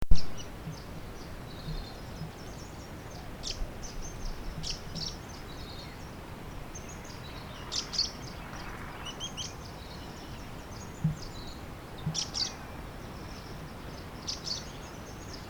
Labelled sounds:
Grey-breasted Prinia (Prinia hodgsonii)
- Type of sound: call
- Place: Nyaung-U Township (near New Bagan), Nyaung-U, Mandalay Region, Myanmar
- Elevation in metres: 50
- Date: 2007-03-17 09:30